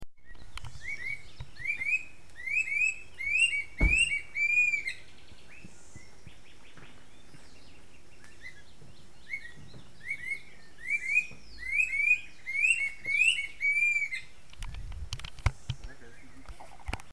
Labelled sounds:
Bright-rumped Attila (Attila spadiceus)
- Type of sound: song
- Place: Acaponeta, Nayarit, Mexico
- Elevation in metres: 60
- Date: 2009-07-28 08:30
- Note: Perchado en lo alto de un encino a aprox. 10 m. bosque de encino-pino